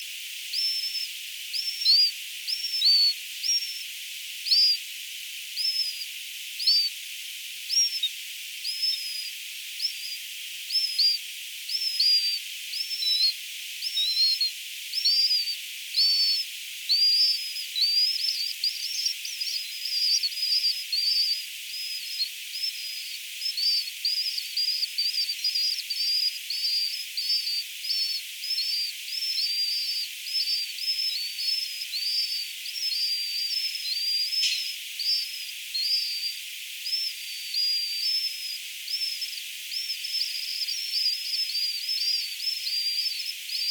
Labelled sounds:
Pallid Swift (Apus pallidus)
- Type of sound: begging call
- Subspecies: brehmorum
- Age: juvenile
- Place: Torremolinos, Andalusia, Spain
- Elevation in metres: 50
- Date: 2014-07-24 4:52
- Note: begging calls of probably 2 juvs. from a nest only 2 m from recorder